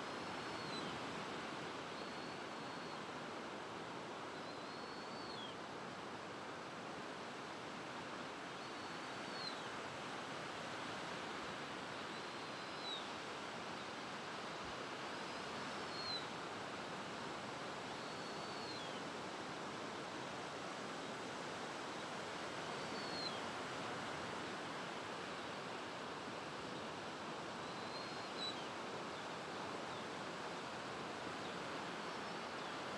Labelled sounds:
Caspian Tern (Hydroprogne caspia)
- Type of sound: begging call